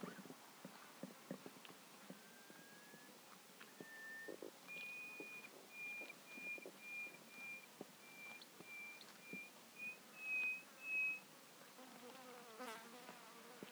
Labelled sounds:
Greater Hoopoe-Lark (Alaemon alaudipes)
- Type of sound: song
- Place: Tisserdmine, Errachidia Province, Drâa-Tafilalet, Morocco
- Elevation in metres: 750
- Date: 2024-03-09 11:00
- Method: in the hand